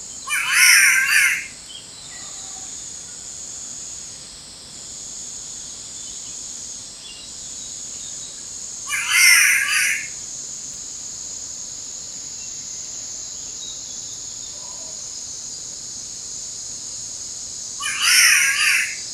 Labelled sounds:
Spotted Catbird (Ailuroedus maculosus)
- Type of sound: song
- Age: adult
- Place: Lamb Range, Cairns Regional, Queensland, Australia
- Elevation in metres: 400
- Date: 2022-11-12 15:00
- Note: Adult bird calling with the crying call right above the trail. Sunny, hot, and humid